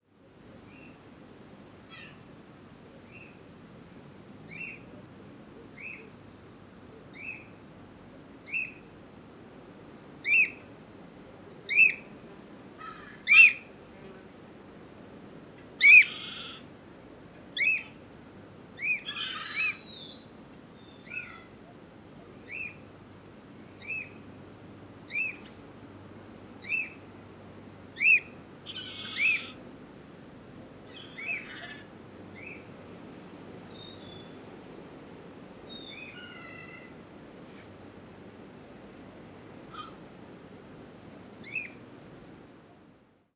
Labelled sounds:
Cockatiel (Nymphicus hollandicus)
- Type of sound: flight call
- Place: Quinta do Marim, Olhão, Faro, Portugal
- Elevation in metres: 10
- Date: 2022-09-08 19:05